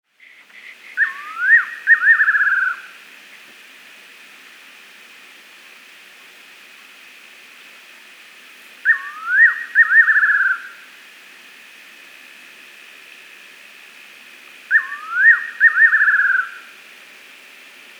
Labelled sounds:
Fiery-necked Nightjar (Caprimulgus pectoralis)
- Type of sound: song
- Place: Bushwillow Estate, Vaalkop Dam Nature Reserve, near Beestekraal, North West, South Africa
- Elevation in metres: 1000
- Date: 2016-03-20 23:00
- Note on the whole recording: Singing late at night, for at least an hour